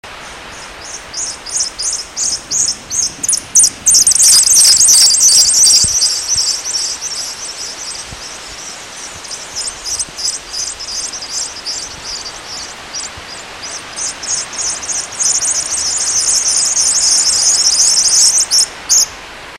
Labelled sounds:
White-collared Swift (Streptoprocne zonaris)
- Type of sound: song
- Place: Tafelberg, Suriname
- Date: 2005-03-25
- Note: group of 100 birds near waterfall